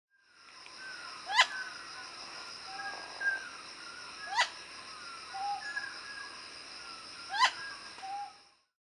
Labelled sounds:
Ryukyu Scops Owl (Otus elegans)
- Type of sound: call
- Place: Banna Park, Ishigaki-jima, Japan
- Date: 2015-05-27 5:00